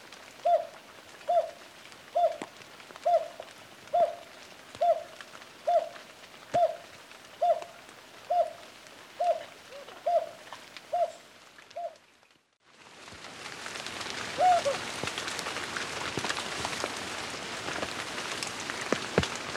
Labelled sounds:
Jocotoco Antpitta (Grallaria ridgelyi)